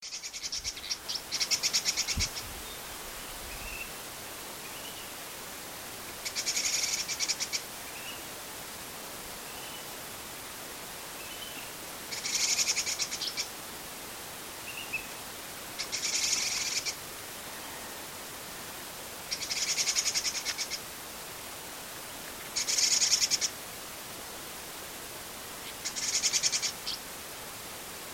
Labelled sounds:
Karoo Scrub Robin (Cercotrichas coryphoeus)
- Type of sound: alarm call
- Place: Aberdeen Plain, Western District, Eastern Cape, South Africa
- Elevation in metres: 700
- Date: 2017-09-15 09:30